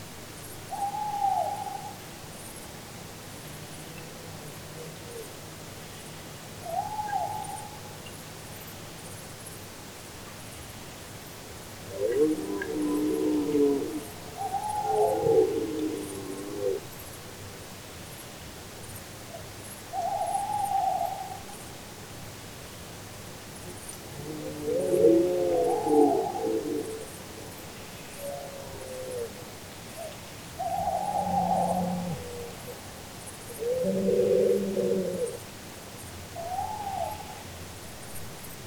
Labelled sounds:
Tawny Owl (Strix aluco)
- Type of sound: song
- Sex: male
- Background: Cervidae (cervus elaphus)
- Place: Chassey, Côte-d'Or, Bourgogne-Franche-Comté, France
- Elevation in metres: 320
- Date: 2021-09-12 02:51